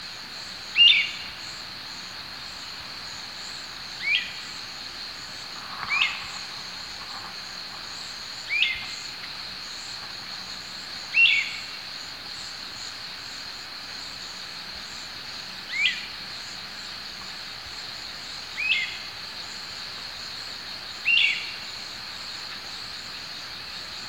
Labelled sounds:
Great Crested Flycatcher (Myiarchus crinitus)